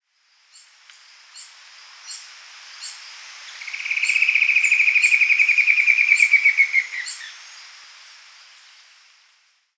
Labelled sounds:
Plain-brown Woodcreeper (Dendrocincla fuliginosa)
- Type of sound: song
- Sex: male
- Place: Hotel Tinamú Birding Nature Reserve, Colombia
- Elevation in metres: 1200
- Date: 2022-07-09 08:00